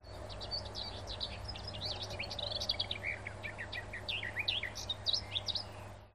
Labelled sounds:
Garden Warbler (Sylvia borin)
- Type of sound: song
- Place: Prague, Hlavní město Praha, Prague, Czech Republic
- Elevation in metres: 340
- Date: 2016-05-19 16:00